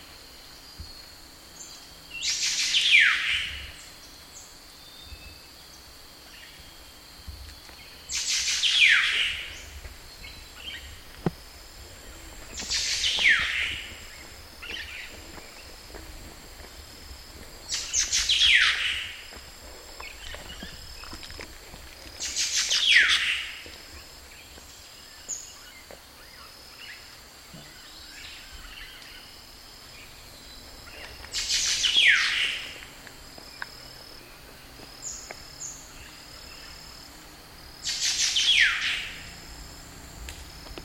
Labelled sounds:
Malia (Malia grata)
- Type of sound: call